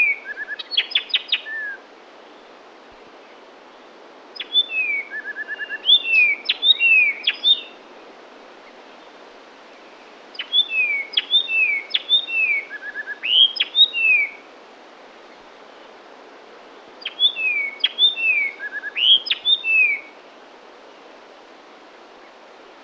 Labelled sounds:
Mountain Yellow Warbler (Iduna similis)
- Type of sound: song